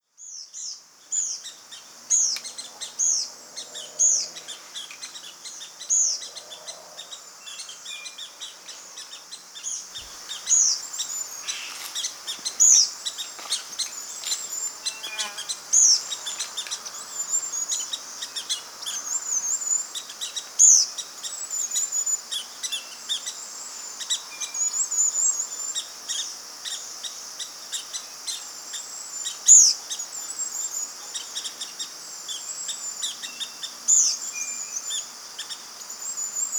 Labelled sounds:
Yellow-breasted Warbler (Phylloscopus montis)
- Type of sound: call
- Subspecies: montis
- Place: Gunung Alab Tambunan Substation, Crocker Range National Park, Sabah, Malaysia
- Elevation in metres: 1900
- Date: 2017-12-27 12:18
- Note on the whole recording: Descending buzz and 'pip' calls